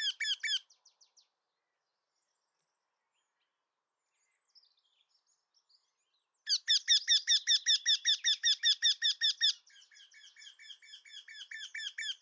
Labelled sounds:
Eurasian Wryneck (Jynx torquilla)